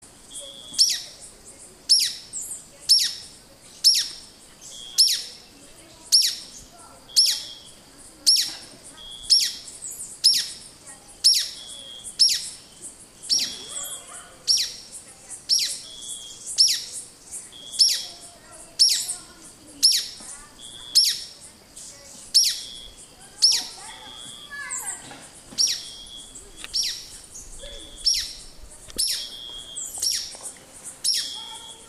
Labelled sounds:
Golden-crowned Flycatcher (Myiodynastes chrysocephalus)
- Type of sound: call
- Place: R. N. La Planada, Narino, Colombia
- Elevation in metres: 1700
- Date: 2016-08-19 18:20
- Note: Bird calling from exposed perch at the top of a tree in a clearing at dusk